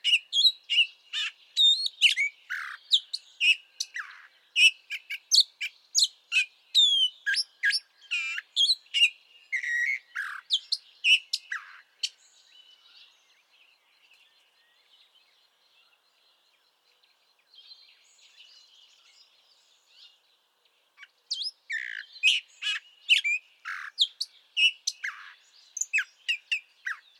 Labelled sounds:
Ocellated Thrasher (Toxostoma ocellatum)
- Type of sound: song